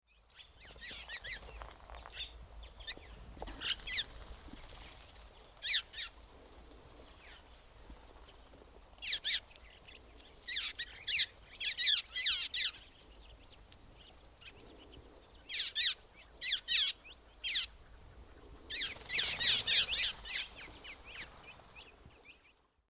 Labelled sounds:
Mongolian Finch (Bucanetes mongolicus)
- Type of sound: call
- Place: Chandmani, Khovd, Mongolia
- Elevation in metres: 2700
- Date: 2022-09-07 10:30